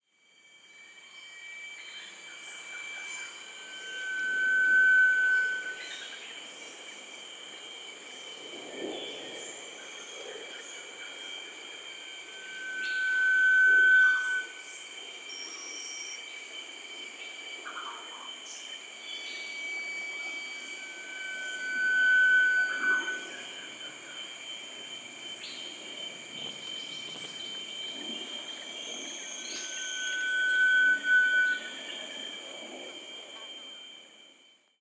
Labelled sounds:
Rail-babbler (Eupetes macrocerus)
- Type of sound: song
- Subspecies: macrocerus
- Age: adult
- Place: Panti Bird Sanctuary, Johor, Malaysia
- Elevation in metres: 10
- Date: 2019-06-29 14:00